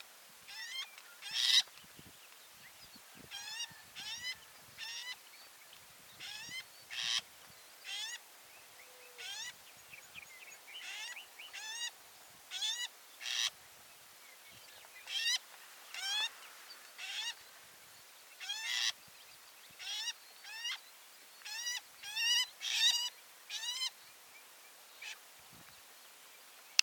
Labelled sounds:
Loggerhead Shrike (Lanius ludovicianus)
- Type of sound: begging call
- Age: juvenile
- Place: Buckeye, County Road 84, Larimer County, Colorado, United States
- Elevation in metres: 1700
- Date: 2015-07-11 06:30
- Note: Two begging juveniles perched on a roadside telephone wire in arid shortgrass prairie near Rocky Mountain foothils. Recording amplified and filtered for clarity